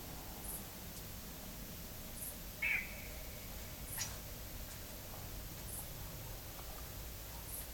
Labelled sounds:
Little Bittern (Ixobrychus minutus)
- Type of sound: nocturnal flight call
- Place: Guerfand, Saône-et-Loire, Bourgogne-Franche-Comté, France
- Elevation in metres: 200
- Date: 2020-08-08 05:00